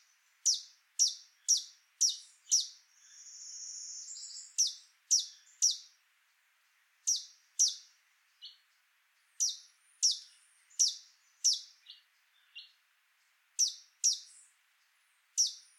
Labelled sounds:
Brown Violetear (Colibri delphinae)
- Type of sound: song